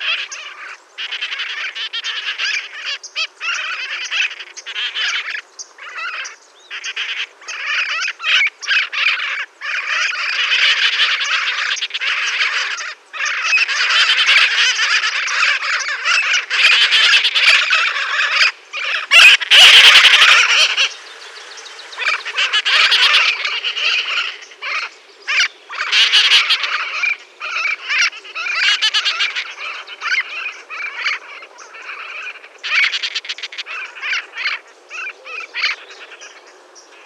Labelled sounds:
Mitred Parakeet (Psittacara mitratus)
- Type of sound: flight call